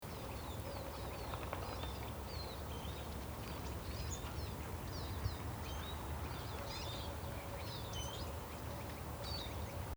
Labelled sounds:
Eurasian Siskin (Spinus spinus)
- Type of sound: flight call
- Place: Naturpark Stromberg-Heuchelberg, Baden-Württemberg, Germany
- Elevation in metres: 240
- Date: 2015-12-26
- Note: Lakeside, morning